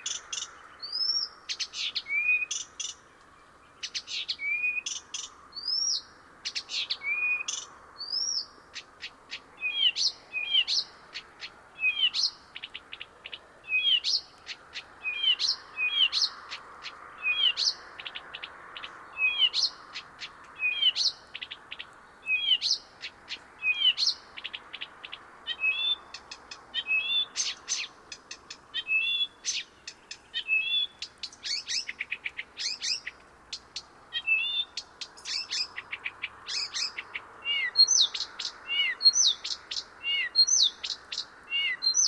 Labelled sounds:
Blyth's Reed Warbler (Acrocephalus dumetorum)